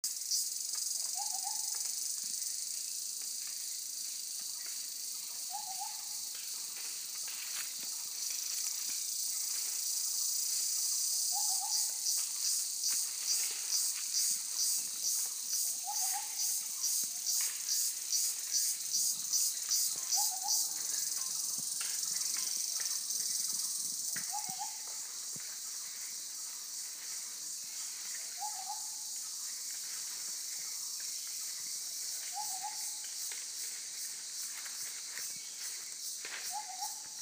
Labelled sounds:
Large Scimitar Babbler (Erythrogenys hypoleucos)
- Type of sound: call
- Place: Rajkandi Reserve Forest - Kamalganj Upazila (near Islampur), Moulvi Bazar District, Sylhet Division, Bangladesh
- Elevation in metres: 100
- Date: 2013-03-12 08:30